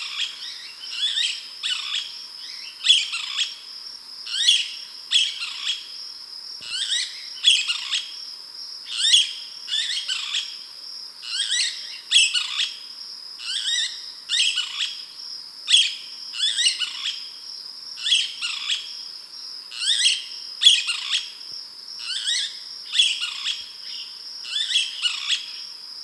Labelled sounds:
Boat-billed Flycatcher (Megarynchus pitangua)
- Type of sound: song